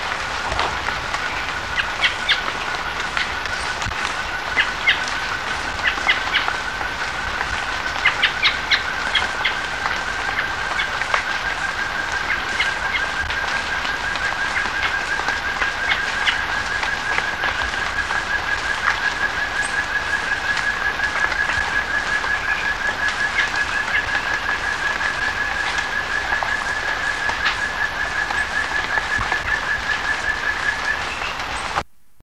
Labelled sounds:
Barred Antthrush (Chamaeza mollissima)
- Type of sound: song